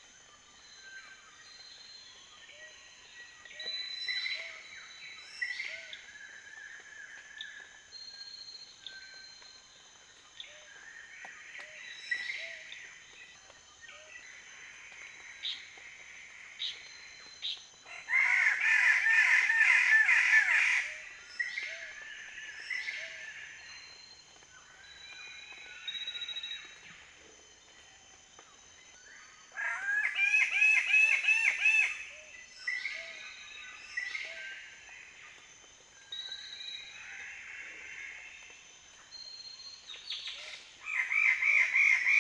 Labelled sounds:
Standardwing (Semioptera wallacii)
- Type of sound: song